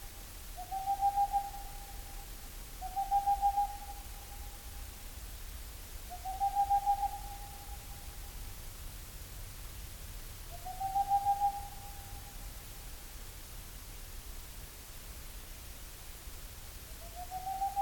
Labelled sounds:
Boreal Owl (Aegolius funereus)
- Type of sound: song